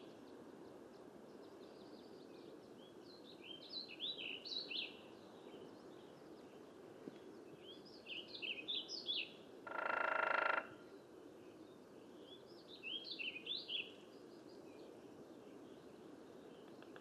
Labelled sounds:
Hairy Woodpecker (Leuconotopicus villosus)
- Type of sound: drumming